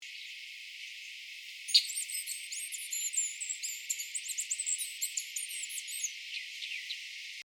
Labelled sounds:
Bee Hummingbird (Mellisuga helenae)
- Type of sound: song
- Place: Bermejas, E of Playa Giron, Cienfuegos, Cuba
- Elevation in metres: 10
- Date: 2015-01-01 08:37
- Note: Single phrase of song. In flowering bushes/trees and non-flowering trees adjacent in 'hedgerow' bordered on one side by field, and other by small dirt road, in midst of farmland, approx. 500m on other side of road from Bermejas Reserve. Mixed group of 6, females/males, juveniles/adults, though no full adult males; group active and interacting with each other. Recording filtered to remove very high and low frequency noise, particularly road noise